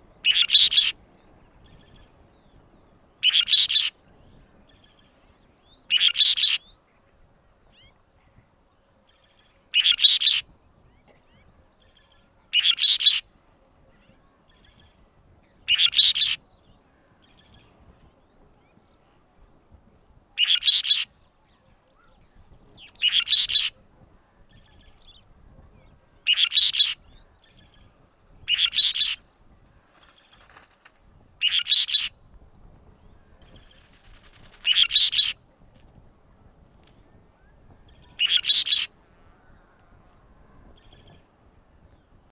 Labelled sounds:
Taita Fiscal (Lanius dorsalis)
- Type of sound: song